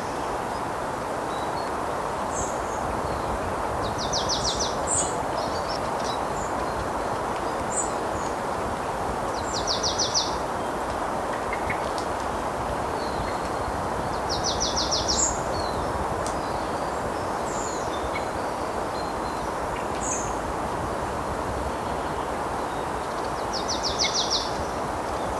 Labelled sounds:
Marsh Tit (Poecile palustris)
- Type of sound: song